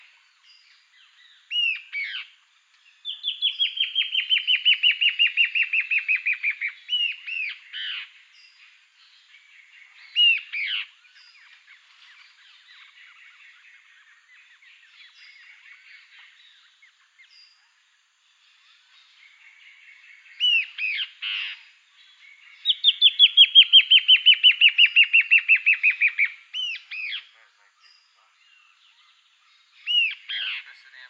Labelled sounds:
Ash-breasted Antbird (Myrmoborus lugubris)
- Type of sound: call, song
- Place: R’o Yanayacu area near Muyuna lodge, Loreto, Peru
- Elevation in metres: 90
- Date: 2015-05-27 09:30